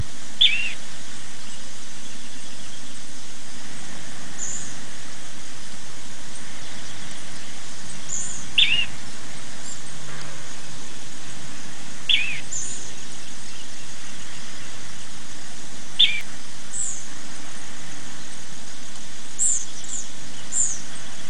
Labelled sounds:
Small-billed Elaenia (Elaenia parvirostris)
- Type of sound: call
- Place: Salete, Santa Catarina, Brazil
- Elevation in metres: 550
- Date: 2010-10-19 15:08